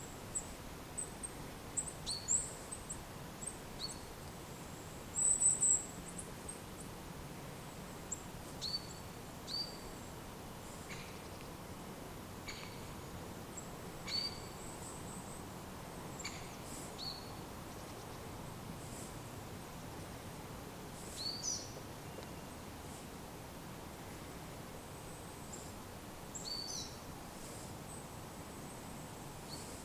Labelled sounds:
Coal Tit (Periparus ater)
- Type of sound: call